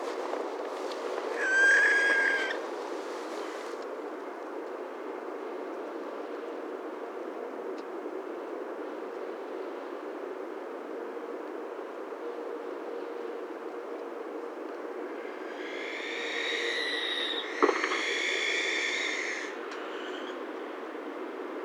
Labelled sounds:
Western Barn Owl (Tyto alba)
- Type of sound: song
- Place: Mondragon, Vaucluse, Provence-Alpes-Côte d'Azur, France
- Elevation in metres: 40
- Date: 2021-02-18 19:00
- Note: On a nest site